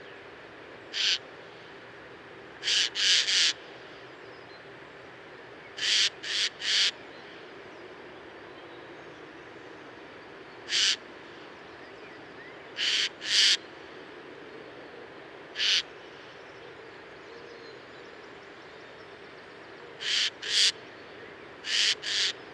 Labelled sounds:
Eurasian Jay (Garrulus glandarius)
- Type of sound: call